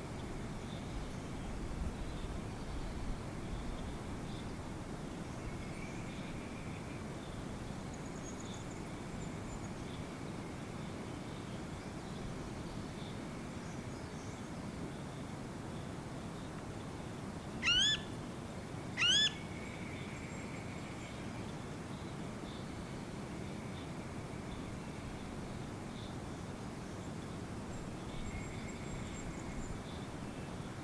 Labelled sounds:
Crimson-mantled Woodpecker (Colaptes rivolii)